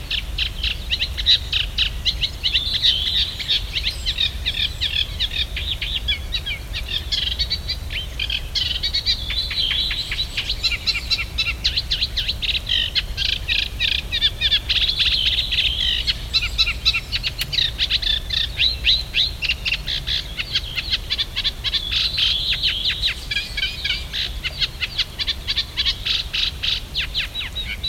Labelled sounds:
Eurasian Reed Warbler (Acrocephalus scirpaceus)
- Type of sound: song